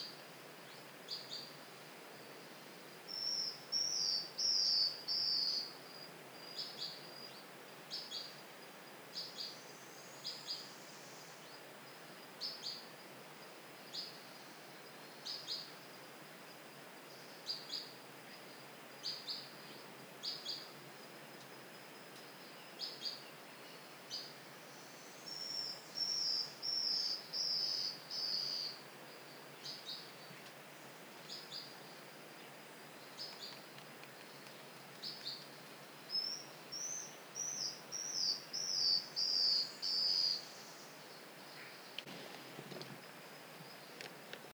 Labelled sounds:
Scaled Antbird (Drymophila squamata)
- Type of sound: song